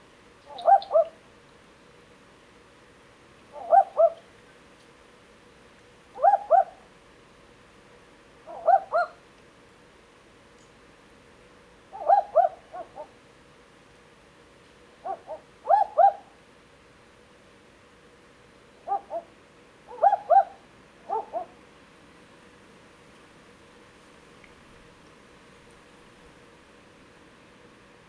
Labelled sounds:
Barking Owl (Ninox connivens)
- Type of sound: song
- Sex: female, male
- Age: adult
- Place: Belgian Gardens, Townsville City, Queensland, Australia
- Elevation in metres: 10
- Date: 2019-12-05 06:30